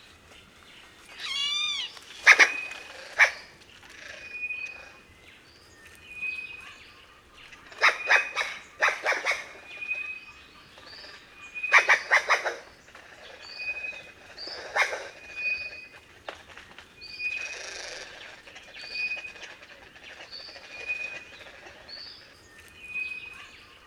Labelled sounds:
Livingstone's Turaco (Tauraco livingstonii)
- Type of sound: call